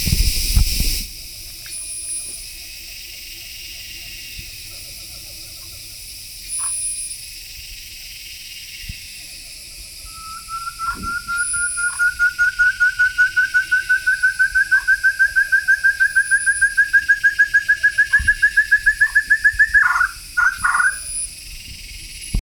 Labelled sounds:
Ferruginous Partridge (Caloperdix oculeus)
- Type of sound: song
- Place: Japanese garden. Bukit Tinggi, Pahang, Malaysia
- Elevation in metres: 1100
- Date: 2024-04-04 09:56